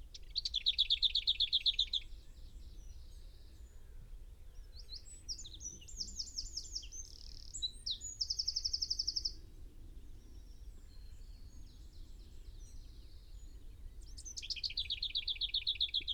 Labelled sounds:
Lesser Whitethroat (Curruca curruca)
- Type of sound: song